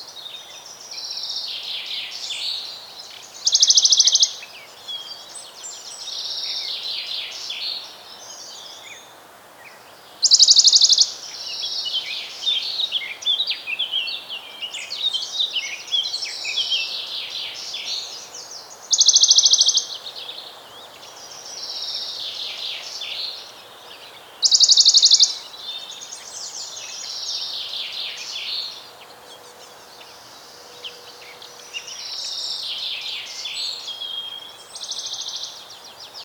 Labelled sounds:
Western Bonelli's Warbler (Phylloscopus bonelli)
- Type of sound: song